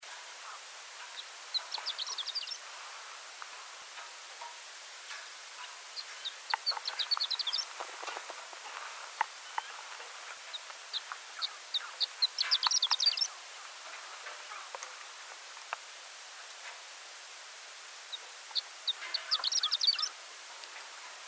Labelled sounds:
Horned Lark (Eremophila alpestris)
- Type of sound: call, song
- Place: Hayden, CO, about 15 km N, United States
- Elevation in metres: 2200
- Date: 2009-04-19 08:00
- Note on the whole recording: Natural song and calls from a bird perched at edge of agricultural field with some snow cover